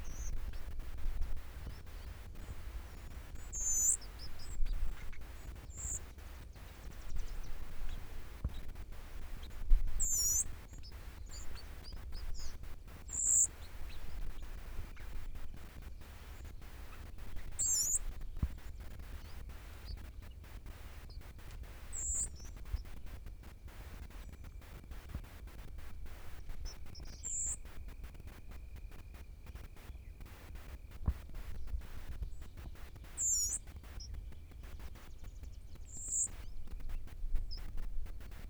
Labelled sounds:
Spotted Towhee (Pipilo maculatus)
- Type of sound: call